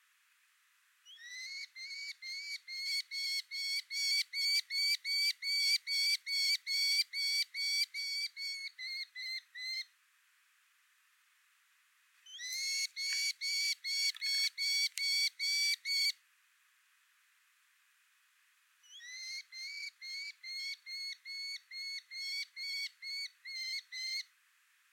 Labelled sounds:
Merlin (Falco columbarius)
- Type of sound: call
- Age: juvenile
- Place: Upper Atigun River, North Slope, Alaska, United States
- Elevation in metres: 950
- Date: 2020-08-05 09:00
- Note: Audio extracted from .MOV from Canon 7DII, high-pass filter, noise reduction